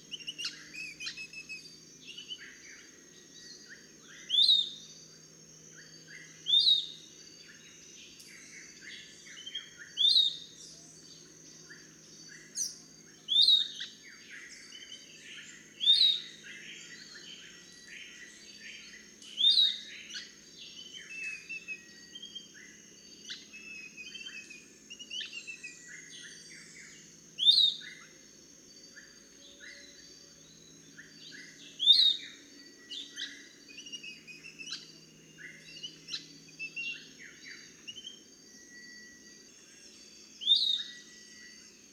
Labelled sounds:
Piratic Flycatcher (Legatus leucophaius)